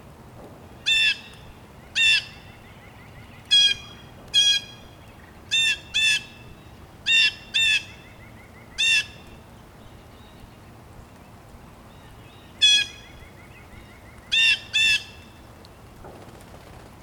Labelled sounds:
Blue Jay (Cyanocitta cristata)
- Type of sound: call